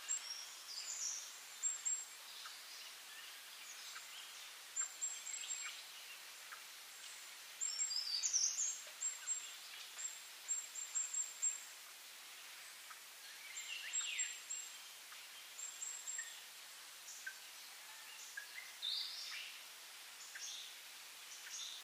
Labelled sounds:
Common Firecrest (Regulus ignicapilla)